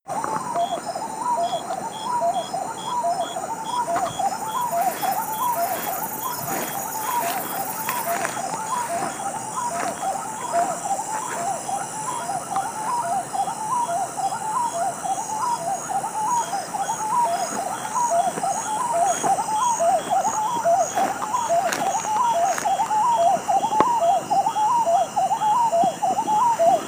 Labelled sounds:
Marbled Wood Quail (Odontophorus gujanensis)
- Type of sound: call, song
- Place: PNN Los Churumbelos, Miraflor-Piamonte, Cauca, Colombia
- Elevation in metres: 580
- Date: 2016-05-08 19:30
- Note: A nocturnal claim, answered by another 2 birds, very far. Tropical humid forest, Eastern slopes of eastern andean mountains at Piamonte, Cauca. Seen close to the record place the next day